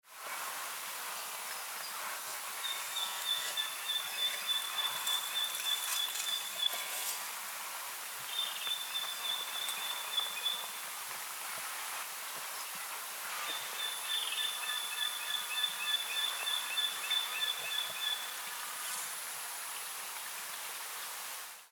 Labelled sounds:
Rwenzori Apalis (Oreolais ruwenzorii)
- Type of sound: song
- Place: Mgahinga National Park, Kisoro, Uganda
- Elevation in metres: 2400
- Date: 2015-02-24 10:48